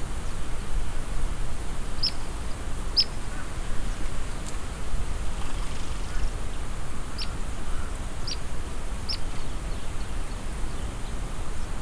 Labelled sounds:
Little Bee-eater (Merops pusillus)
- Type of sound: call